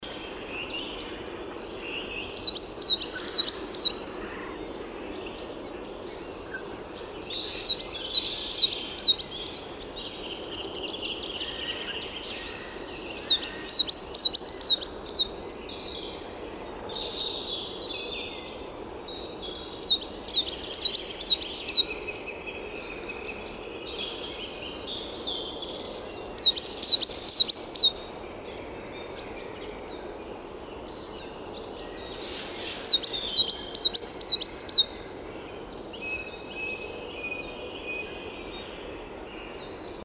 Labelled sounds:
Coal Tit (Periparus ater)
- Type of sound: song
- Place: Lonnekerberg-West, Enschede, Overijssel, Netherlands
- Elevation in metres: 50
- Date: 2019-03-23 07:45